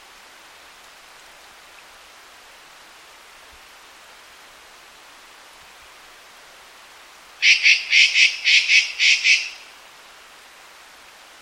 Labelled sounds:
Sri Lanka Blue Magpie (Urocissa ornata)
- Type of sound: call